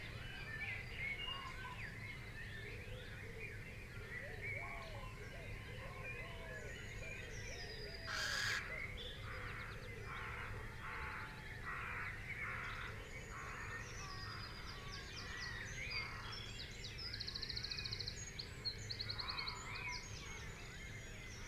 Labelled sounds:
Little Owl (Athene noctua)
- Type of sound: call
- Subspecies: vidalii
- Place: Ryedale District, (near Helperthorpe), North Yorkshire, England, United Kingdom
- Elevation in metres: 70
- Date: 2019-04-20 05:17